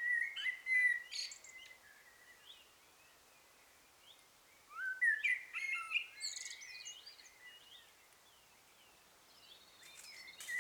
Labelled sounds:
Common Blackbird (Turdus merula)
- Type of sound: song